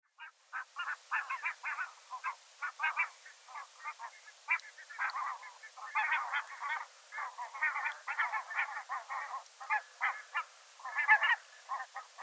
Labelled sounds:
Barnacle Goose (Branta leucopsis)
- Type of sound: flight call
- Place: Lümanda vald, Saaremaa, Estonia
- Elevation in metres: 0
- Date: 2017-10-19 22:55
- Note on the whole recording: Migration. Amplified Recorded from webcam Beaver (Kobras), Lümanda vald, Saaremaa, Estonia